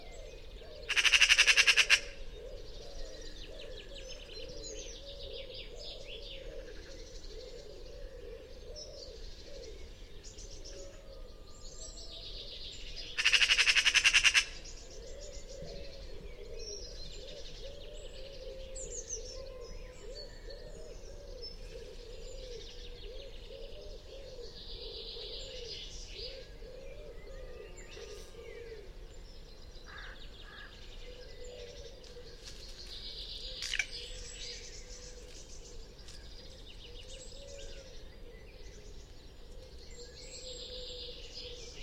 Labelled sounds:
Eurasian Magpie (Pica pica)
- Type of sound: call
- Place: F44 - LA-CHAPELLE-SUR-ERDRE, center, France
- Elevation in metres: 30
- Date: 2017-06-05 06:30
- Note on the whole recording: wildtronics mono amplified DR05 AUDACITY AMPLIFIED AND AUFILTER